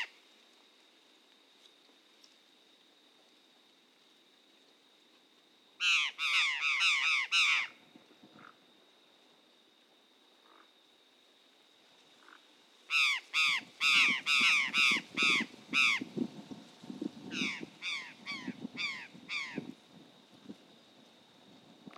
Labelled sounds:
Curl-crested Jay (Cyanocorax cristatellus)